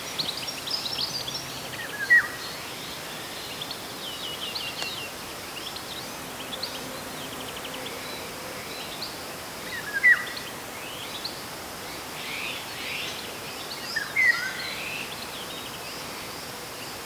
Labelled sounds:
Eurasian Golden Oriole (Oriolus oriolus)
- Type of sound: call
- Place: Conceição de Tavira, Tavira, Faro, Portugal
- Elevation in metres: 40
- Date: 2019-04-22 09:51